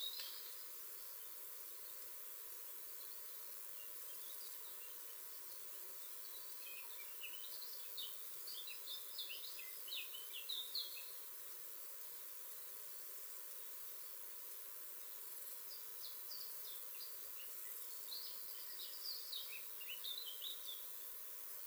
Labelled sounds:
Eurasian Blackcap (Sylvia atricapilla)
- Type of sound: song